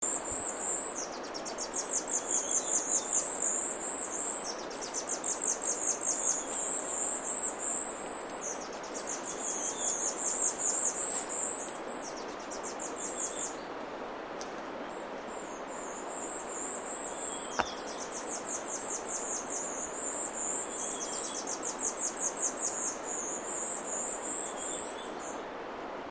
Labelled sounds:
Tanager Finch (Oreothraupis arremonops)
- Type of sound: call
- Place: Parque Natural Munchique, sector Romelia, Colombia
- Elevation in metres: 2450
- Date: 2010-02-04 09:30